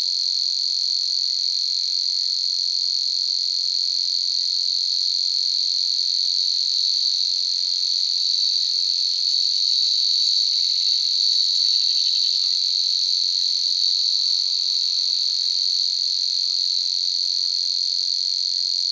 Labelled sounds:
Savi's Warbler (Locustella luscinioides)